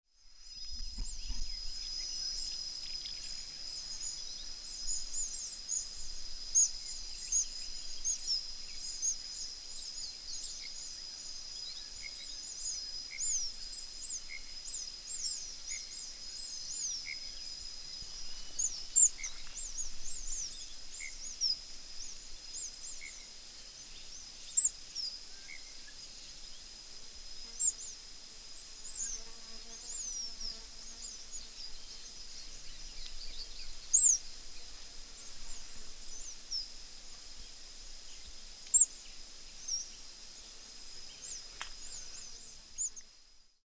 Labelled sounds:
Swee Waxbill (Coccopygia melanotis)
- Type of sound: call
- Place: Sphinx, above Monk's Cowl, Drakensberg, KwaZulu-Natal, South Africa
- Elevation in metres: 1700
- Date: 2013-11-23 10:30
- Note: A small group of swees moving about in low mountain scrub, giving very high-pitched, sibilant calls (after which they are named). Two species of frogs can also be heard in the background (genera Ptychadena, Breviceps)